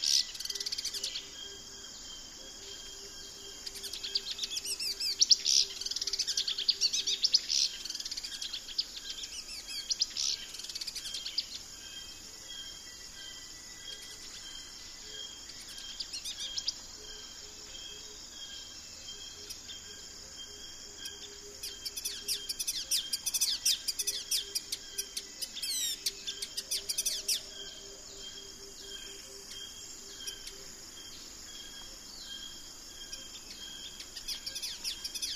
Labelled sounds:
Dusky Crested Flycatcher (Elminia nigromitrata)
- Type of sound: song